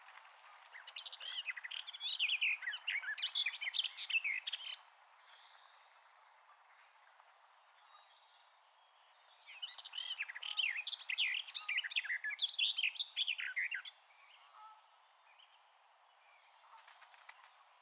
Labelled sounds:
Garden Warbler (Sylvia borin)
- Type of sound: song
- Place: Fishers Green, Lea Valley Park, United Kingdom
- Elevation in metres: 20
- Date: 2020-05-30 07:00